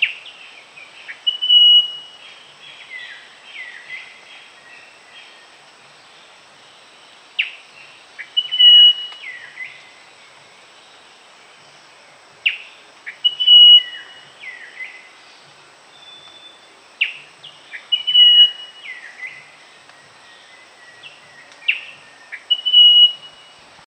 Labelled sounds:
Blackcap Illadopsis (Illadopsis cleaveri)
- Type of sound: song